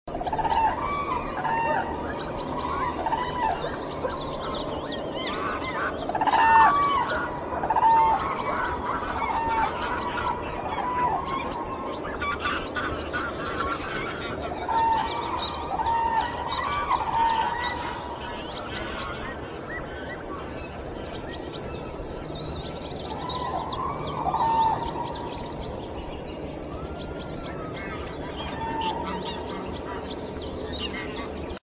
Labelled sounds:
Common Crane (Grus grus)
- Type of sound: call
- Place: Haaksbergen, Haaksbergen, Overijssel, Netherlands
- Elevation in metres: 28
- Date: 2015-04-11 08:32
- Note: Two birds on the ground, just outside the marshland area proper